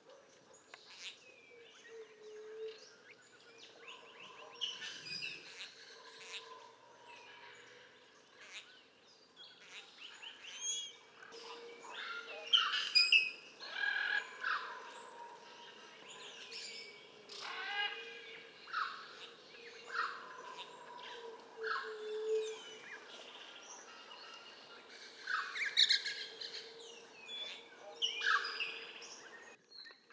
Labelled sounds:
Mexican Cacique (Cassiculus melanicterus)
- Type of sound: call